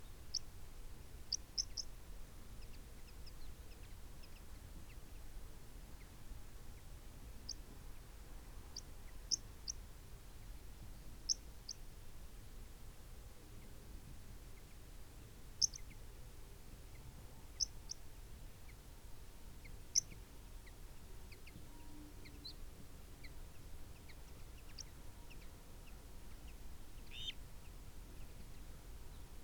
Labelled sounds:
Corn Bunting (Emberiza calandra)
- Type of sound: call, song
- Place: Ryedale District (near Helperthorpe), North Yorkshire, England, United Kingdom
- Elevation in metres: 80
- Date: 2014-07-23 06:41